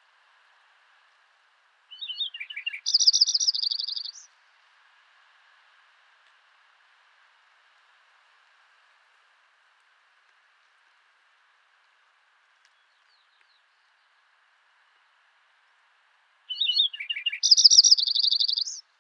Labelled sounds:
Lincoln's Sparrow (Melospiza lincolnii)
- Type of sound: song